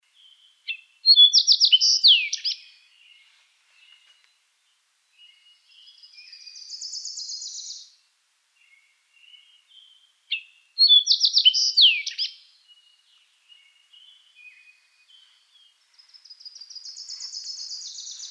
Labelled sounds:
Slate-colored Fox Sparrow (Passerella schistacea)
- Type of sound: song
- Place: Morfee Mountain, near Mackenzie, British Columbia, Canada
- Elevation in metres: 1500
- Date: 2014-06-21 07:30
- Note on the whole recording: Individual No 2 recorded here today; regarding the subspecies, the birds here look like the birds farther south in the Rockies (see forum started by Andrew Spencer re Jasper N.P. records), which is like schistacea in comparison to altivagans, particularly in the extensive gray on the head and some on the back, and unlike altivagans as generally characterized by many (Swarth, modern birder lit). Both are (largely) genetically Slate-colored (Zink et al.)